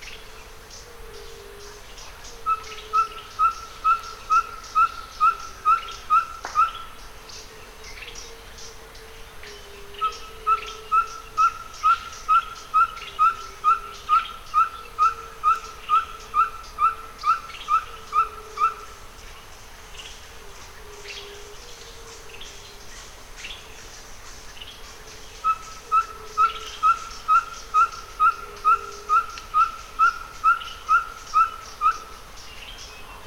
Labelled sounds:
Ferruginous Pygmy Owl (Glaucidium brasilianum)
- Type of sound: song